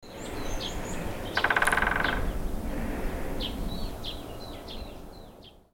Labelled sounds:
Syrian Woodpecker (Dendrocopos syriacus)
- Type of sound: drumming
- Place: Zemi Valley, Cappadocia, Turkey
- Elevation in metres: 1000
- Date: 2007-04-27 08:00